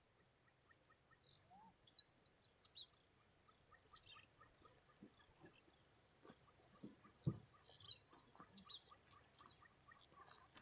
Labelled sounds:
Godlewski's Bunting (Emberiza godlewskii)
- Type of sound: song
- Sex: male
- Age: adult
- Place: Yushu, Qinghai, China
- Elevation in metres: 4200
- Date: 2023-06-25 07:14